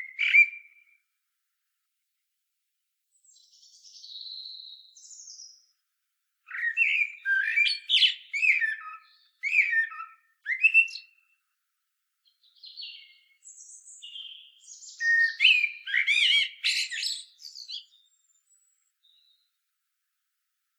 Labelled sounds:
Common Blackbird (Turdus merula)
- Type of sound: song